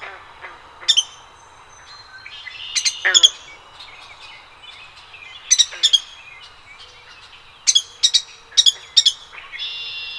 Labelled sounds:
Virginia Rail (Rallus limicola)
- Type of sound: call